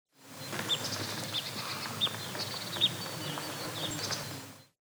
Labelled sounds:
Parrot Crossbill (Loxia pytyopsittacus)
- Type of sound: flight call
- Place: Östervåla area, Uppland, Sweden
- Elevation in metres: 50
- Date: 2012-03-03 07:40
- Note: Different bird than on XC96824 and XC96826